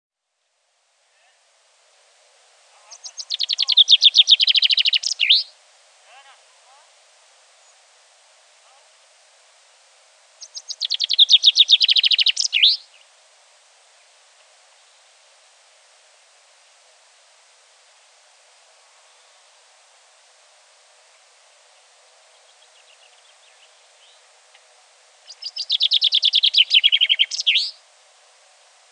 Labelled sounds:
Common Chaffinch (Fringilla coelebs)
- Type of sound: song
- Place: Leenderbos, Netherlands
- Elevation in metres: 0